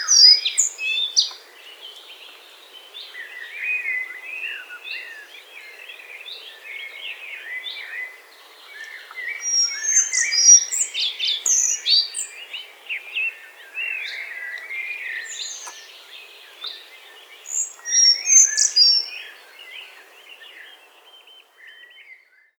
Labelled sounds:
Collared Flycatcher (Ficedula albicollis)
- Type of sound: song